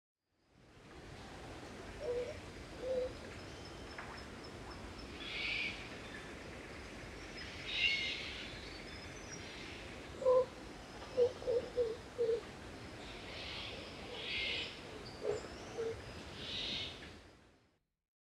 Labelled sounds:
Topknot Pigeon (Lopholaimus antarcticus)
- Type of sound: call
- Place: Diggings Rd, Eungella, Queensland, Australia
- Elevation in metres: 850
- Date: 2018-09-08 16:30
- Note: Soft 'uugh' calls and a few harsh squeals